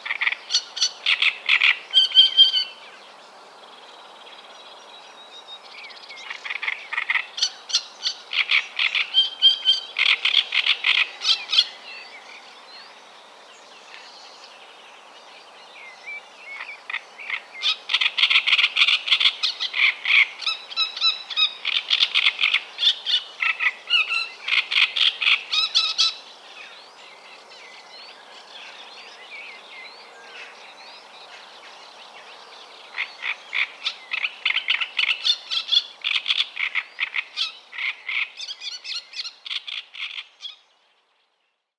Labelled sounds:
Great Reed Warbler (Acrocephalus arundinaceus)
- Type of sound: song